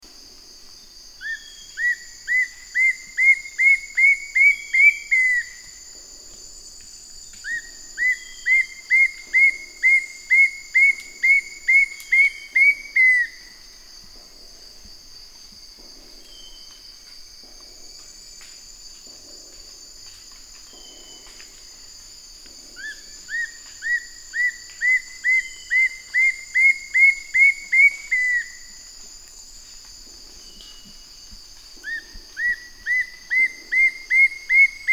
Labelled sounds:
Citron-bellied Attila (Attila citriniventris)
- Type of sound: song
- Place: Mitu, Vaupes, Colombia
- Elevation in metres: 190
- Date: 2011-06-12 06:30